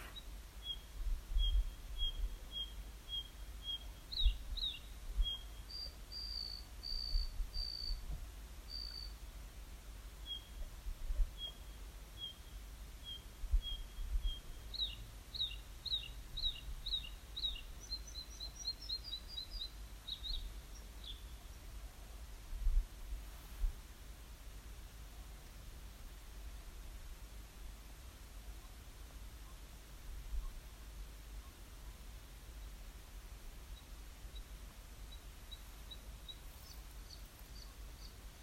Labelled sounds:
Bluethroat (Luscinia svecica)
- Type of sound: song
- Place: Lund Municipality, Skåne län, Sweden
- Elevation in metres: 20
- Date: 2020-04-20 00:40